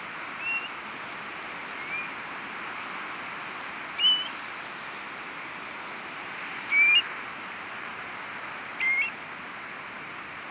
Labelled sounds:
Grey Plover (Pluvialis squatarola)
- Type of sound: flight call
- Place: Île-de-Sein, Finistère, Bretagne, France
- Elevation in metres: 0
- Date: 2019-10-09 09:00